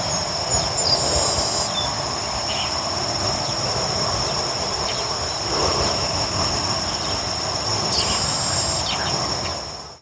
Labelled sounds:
White-browed Blackbird (Leistes superciliaris)
- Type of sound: song
- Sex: male
- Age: adult
- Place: Parque Orla de Piratininga, Niterói, Brazil
- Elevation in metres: 0
- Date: 2023-12-18 06:35